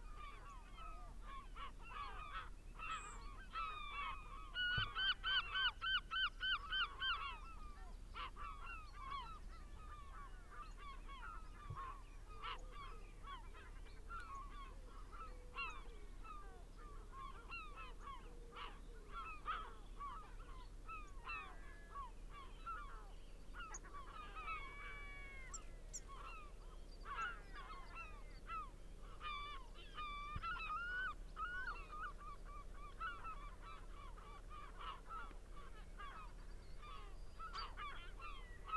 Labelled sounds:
European Herring Gull (Larus argentatus)